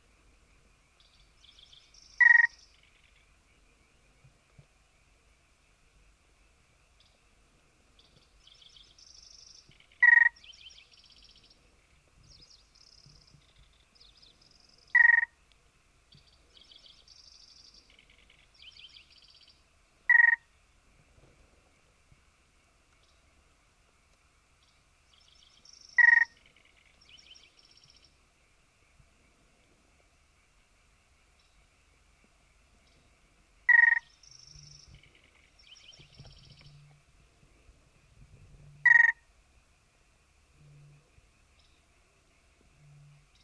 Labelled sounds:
Swinhoe's Rail (Coturnicops exquisitus)
- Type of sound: song